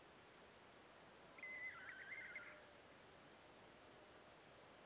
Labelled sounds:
Western Barn Owl (Tyto alba)
- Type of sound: call
- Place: Tierra de Trujillo (near La Aldea del Obispo), Cáceres, Extremadura, Spain
- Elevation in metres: 400
- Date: 2019-01-10 7:09